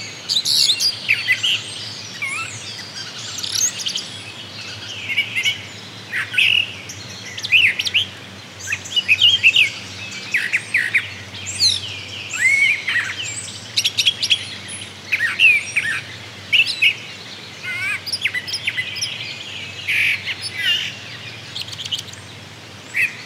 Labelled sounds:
Brown Thrasher (Toxostoma rufum)
- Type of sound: song